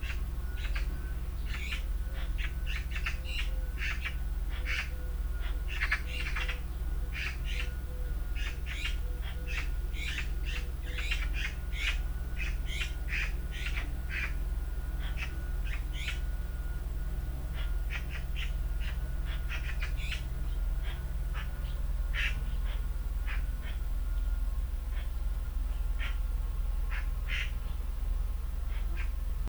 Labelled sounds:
Eurasian Magpie (Pica pica)
- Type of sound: begging call